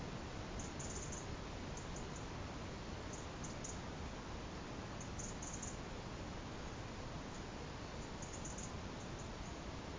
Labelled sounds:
European Robin (Erithacus rubecula)
- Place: Great Britain (near Warminster), Wiltshire, England, United Kingdom
- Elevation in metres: 110
- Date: 2021-01-14 16:00